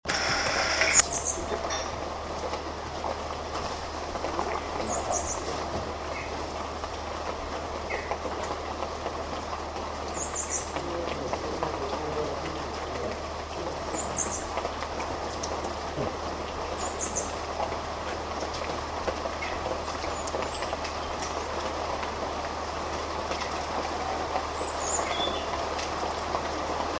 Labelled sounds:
Polynesian Starling (Aplonis tabuensis)
- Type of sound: call, raindrops
- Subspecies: vitiensis
- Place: Matana Dive Resort, Kadavu Province, Eastern Division, Fiji
- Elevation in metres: 30
- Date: 2015-09-18 07:30